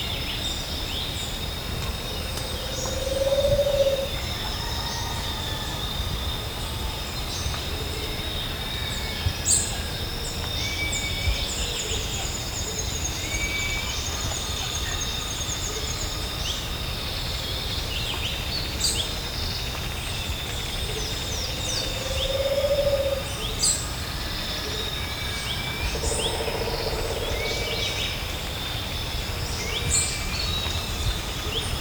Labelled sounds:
Scaled Antpitta (Grallaria guatimalensis)
- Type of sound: call